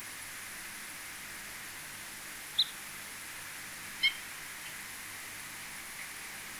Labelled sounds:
Black-winged Stilt (Himantopus himantopus)
- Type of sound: flight call, nocturnal flight call
- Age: adult, juvenile
- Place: Saint-Vincent-sur-Jard, Vendée, Pays de la Loire, France
- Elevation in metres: 10
- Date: 2021-08-23 00:54
- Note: SM4 Pre-Amp: 26dB, Gain: 16 dB, HPF: 1 kHz Editing : Noise reduction